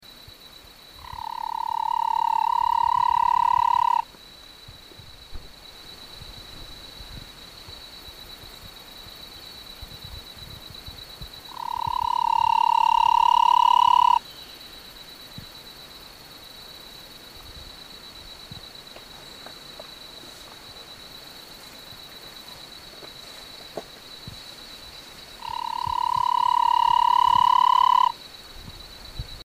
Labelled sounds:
White-breasted Tapaculo (Eleoscytalopus indigoticus)
- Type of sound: song
- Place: Intervales, Brazil
- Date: 2011-05-10